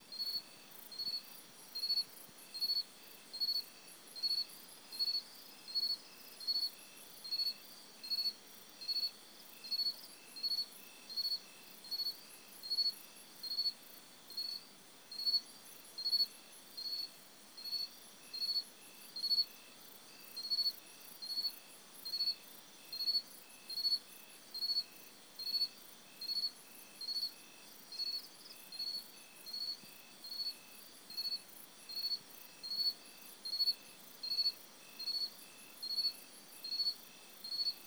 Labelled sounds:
Xenogryllus transversus
- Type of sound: calling song
- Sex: male
- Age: adult
- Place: Chiang Mai, Roadside bw Samoeng and Mae Rim, Thailand
- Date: 1991-10-11
- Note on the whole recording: Filename: 0502.wav; tape: UX-Pro90; tape no.: SO7/91:455-481